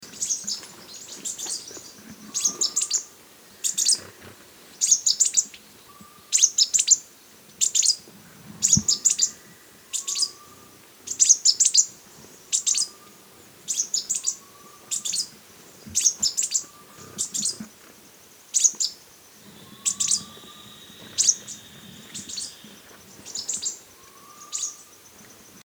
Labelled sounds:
Green-tailed Sunbird (Aethopyga nipalensis)
- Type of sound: song
- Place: Sunderview, Eaglenest, Arunachal Pradesh, India
- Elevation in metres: 2400
- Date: 2019-04-23 09:00